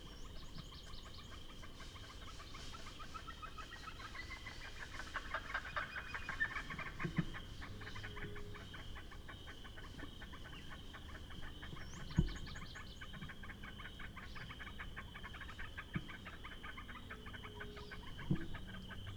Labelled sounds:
West Mexican Chachalaca (Ortalis poliocephala)
- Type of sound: call
- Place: San Augustin Etla, camino al bosque, Mexico
- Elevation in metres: 1900
- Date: 2020-08-18 08:30